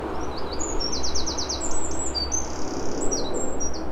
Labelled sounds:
Eurasian Wren (Troglodytes troglodytes)
- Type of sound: song
- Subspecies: troglodytes
- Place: Great Britain (near Cardiff), Cardiff, Wales, United Kingdom
- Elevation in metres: 10
- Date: 2017-06-29 10:00